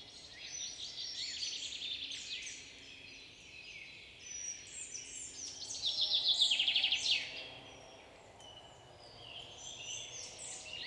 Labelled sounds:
Common Chaffinch (Fringilla coelebs)
- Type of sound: song